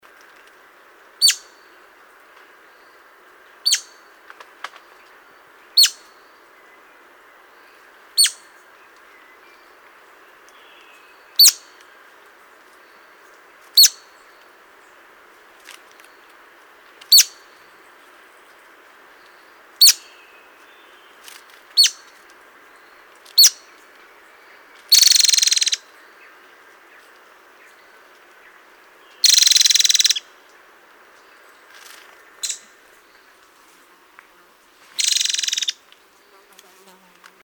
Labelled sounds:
Ferruginous Antbird (Drymophila ferruginea)
- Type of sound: call
- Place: Parque do Zizo, Sao Paulo state, Brazil
- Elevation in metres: 700
- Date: 2006-11-08 15:01
- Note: Humid forest - in bamboo